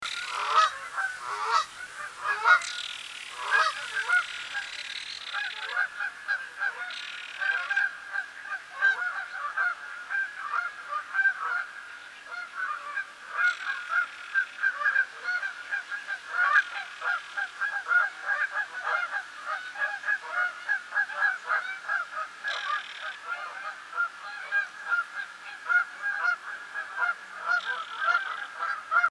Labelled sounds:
Belted Kingfisher (Megaceryle alcyon)
- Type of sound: call
- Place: Watkins Lake State Park, Jackson County, Michigan, United States
- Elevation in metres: 300
- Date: 2016-11-08 10:32